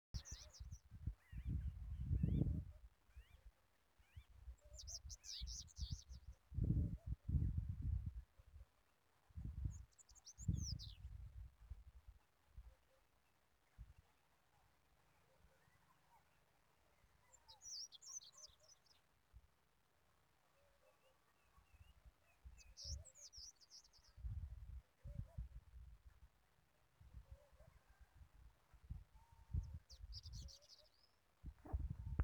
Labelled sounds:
Foxy Lark (Calendulauda alopex)
- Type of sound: song
- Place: kwakilusu, oloitoktok, Kenya
- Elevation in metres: 1400
- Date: 2017-12-11 09:30
- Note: natural vocalisation from an individual on top of a tree